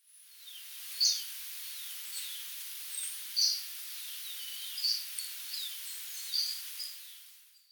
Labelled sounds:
Alström's Warbler (Phylloscopus soror)
- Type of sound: call
- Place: Nam Mang 3, Phou Khao Khouay NP, Vientiane Province, Laos
- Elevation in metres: 800
- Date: 2023-02-05 06:45
- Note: calls by single bird moving through bushes in open forest